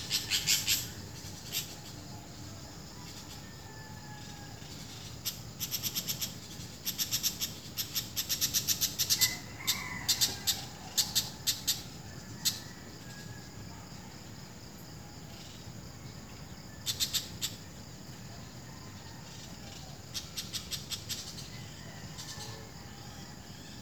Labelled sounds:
Brown Shrike (Lanius cristatus)